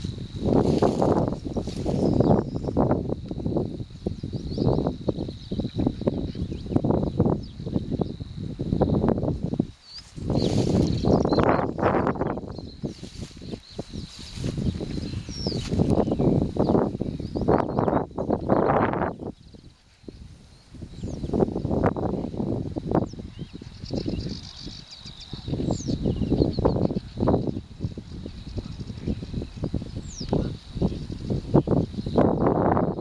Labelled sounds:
Bluethroat (Luscinia svecica)